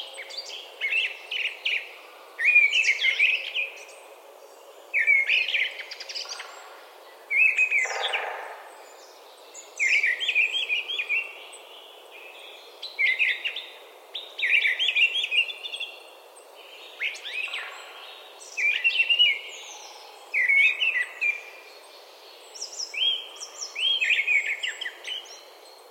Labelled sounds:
Mistle Thrush (Turdus viscivorus)
- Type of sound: song